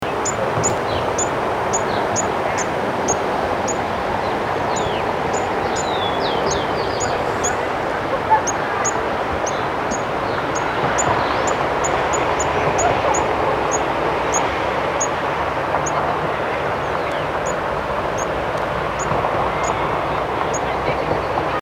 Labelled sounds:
Austral Negrito (Lessonia rufa)
- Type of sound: call
- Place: Laguna Nimez, Calafate, Santa Cruz, Argentina., Argentina
- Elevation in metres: 180
- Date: 2020-01-12 11:00